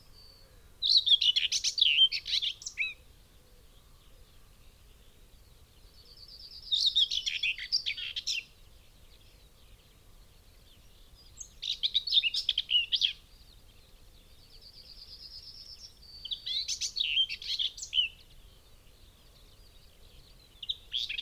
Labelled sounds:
Common Whitethroat (Curruca communis)
- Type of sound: call, song
- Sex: male
- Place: Ryedale District (near Helperthorpe), North Yorkshire, England, United Kingdom
- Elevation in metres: 80
- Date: 2014-06-30 04:20
- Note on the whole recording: Whitethroat song and calls ... not filtered ... binaural dummy head ... time edited at beginning